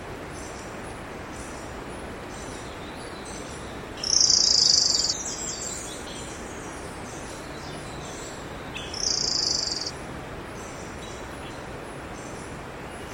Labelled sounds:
White-sided Flowerpiercer (Diglossa albilatera)
- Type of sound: song
- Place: La Mucuy, Sierra Nevada NP, Merida, Venezuela
- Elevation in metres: 1700
- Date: 2001-03-16 00:00